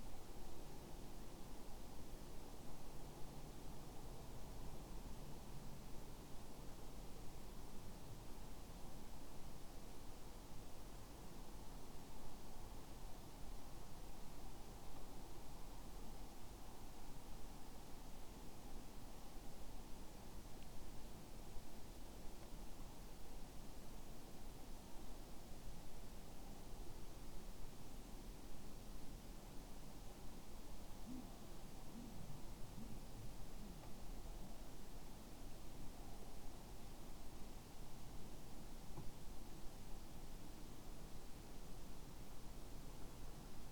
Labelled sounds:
Great Grey Owl (Strix nebulosa)
- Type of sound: song